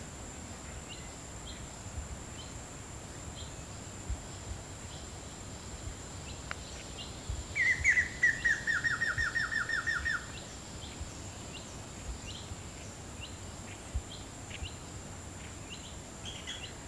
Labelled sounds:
Scarlet-rumped Cacique (Cacicus microrhynchus)
- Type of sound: song